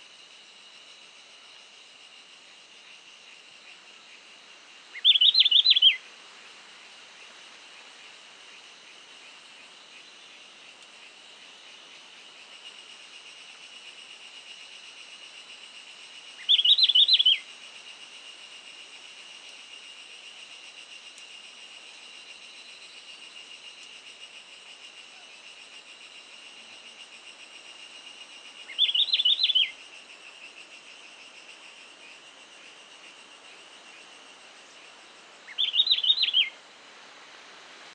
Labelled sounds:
Chin Hills Wren-Babbler (Spelaeornis oatesi)
- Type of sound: song